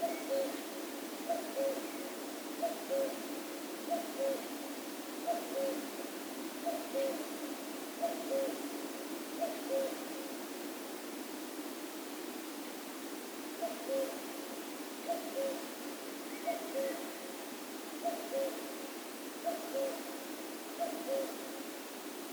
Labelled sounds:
Common Cuckoo (Cuculus canorus)
- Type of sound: song